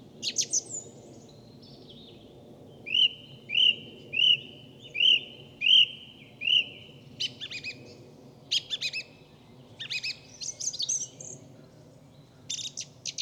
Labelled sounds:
Song Thrush (Turdus philomelos)
- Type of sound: song